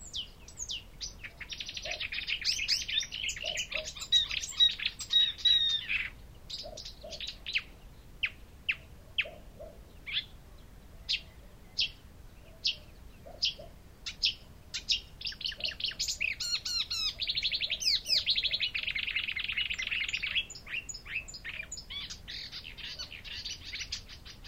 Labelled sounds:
Marsh Warbler (Acrocephalus palustris)
- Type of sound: song